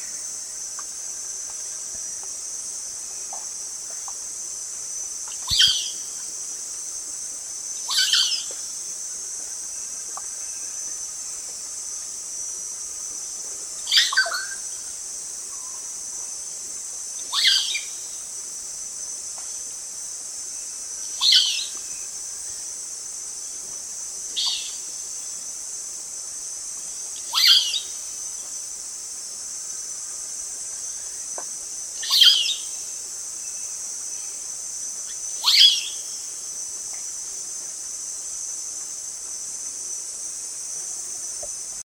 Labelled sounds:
Chestnut-headed Oropendola (Psarocolius wagleri)
- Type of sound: call